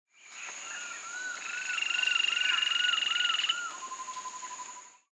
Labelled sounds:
Golden-collared Woodpecker (Veniliornis cassini)
- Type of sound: call
- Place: Mozeskreek area, W Suriname, Suriname
- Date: 2014-03-10 09:00